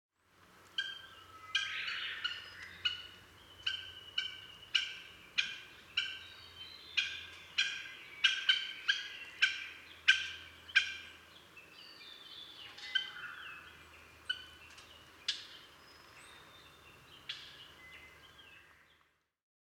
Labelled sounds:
Japanese Green Woodpecker (Picus awokera)
- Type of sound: call
- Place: Kirishima forest, Japan
- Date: 2015-05-24 17:30